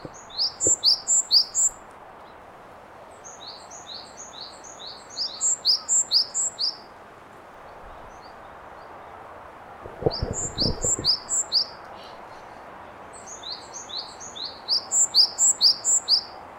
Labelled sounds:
Japanese Tit (Parus minor)
- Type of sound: song
- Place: Yatsu Tidal Fl, Japan
- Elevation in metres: 10
- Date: 2019-04-05 10:00